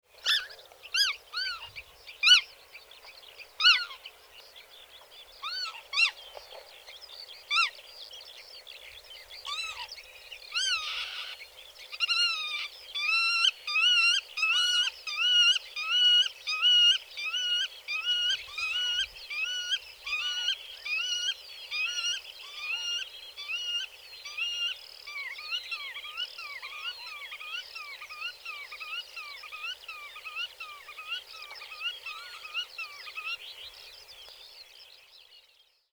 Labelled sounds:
Black-tailed Godwit (Limosa limosa)
- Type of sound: alarm call, song
- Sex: male
- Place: Petgärde träsk, Öland, Sweden
- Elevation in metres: 0
- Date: 1965-05-14 00:00